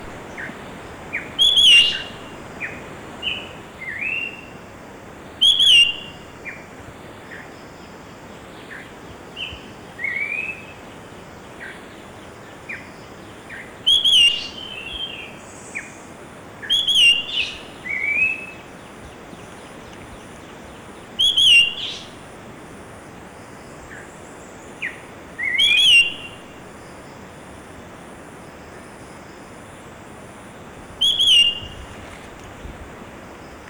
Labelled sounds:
Horsfield's Babbler (Malacocincla sepiaria)
- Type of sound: duet, song
- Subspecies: sepiaria
- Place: Carita, West Java, Indonesia
- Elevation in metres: 240
- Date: 1996-03-31